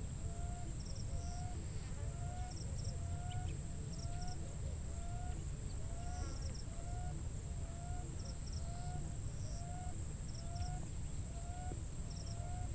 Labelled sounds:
Red-chested Flufftail (Sarothrura rufa)
- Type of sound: song